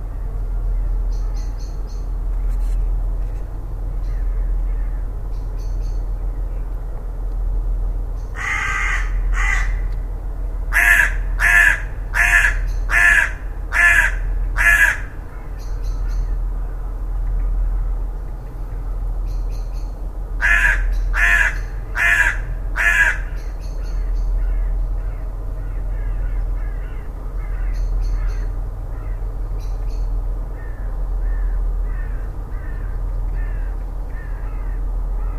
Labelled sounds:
Carrion Crow (Corvus corone)
- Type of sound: call